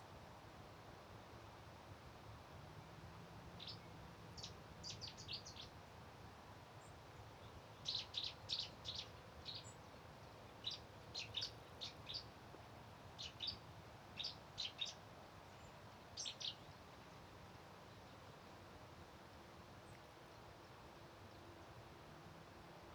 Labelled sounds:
Cetti's Warbler (Cettia cetti)
- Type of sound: song